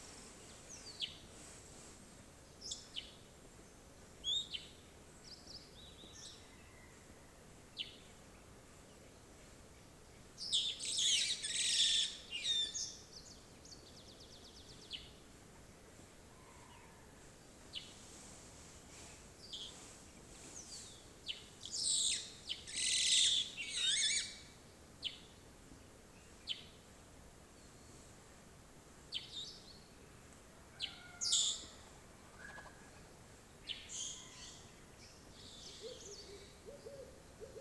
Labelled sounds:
Senegal Parrot (Poicephalus senegalus)
- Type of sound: call